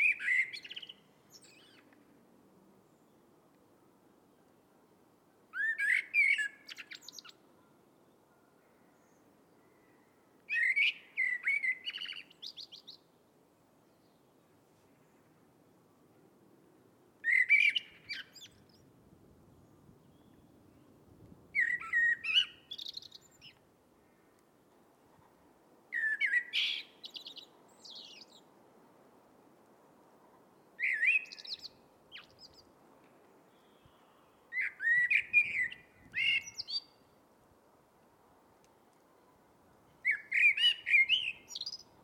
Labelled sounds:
Common Blackbird (Turdus merula)
- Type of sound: song